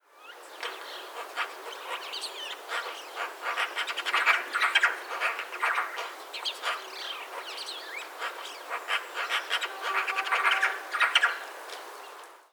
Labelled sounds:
Eurasian Magpie (Pica pica)
- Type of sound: song
- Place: Tychy Hetmańska (near Tychy), Tychy, śląskie, Poland
- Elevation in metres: 260
- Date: 2020-02-08 13:55